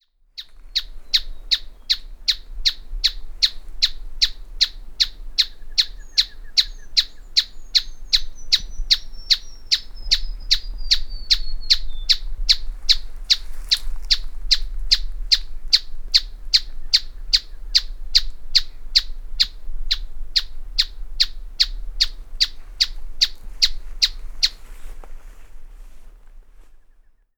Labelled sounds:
Planalto Tapaculo (Scytalopus pachecoi)
- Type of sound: song
- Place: Cambará do Sul, Cambará do Sul, Rio Grande do Sul, Brazil
- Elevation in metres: 1000
- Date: 2016-03-14 07:15
- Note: ID 100% certain; filter: amplify (+1.0 dB); mountain forest; 3m from mic. Recorded with ZOOM H5n and Sennheiser ME66 shotgun mic